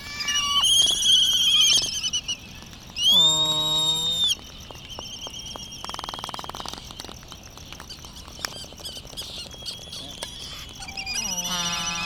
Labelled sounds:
Laysan Albatross (Phoebastria immutabilis)